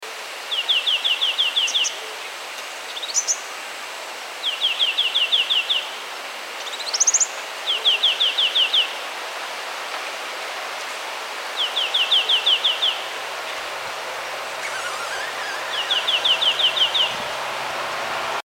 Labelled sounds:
Palawan Tit (Pardaliparus amabilis)
- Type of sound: song
- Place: Palawan, forest near Sabang, Philippines
- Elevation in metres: 100
- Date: 2010-04-21
- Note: Probably the same bird as XC269347